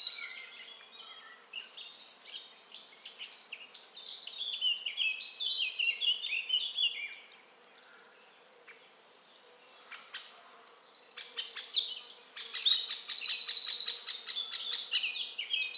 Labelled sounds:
Eurasian Wren (Troglodytes troglodytes)
- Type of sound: song